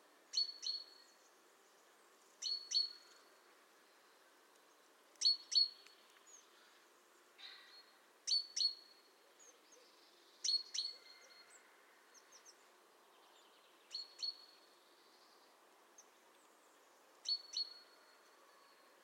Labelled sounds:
Common Chaffinch (Fringilla coelebs)
- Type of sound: call